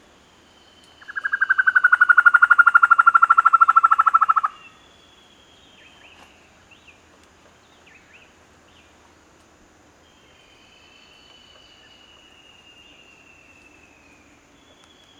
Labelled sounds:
Masked Antpitta (Hylopezus auricularis)
- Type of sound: song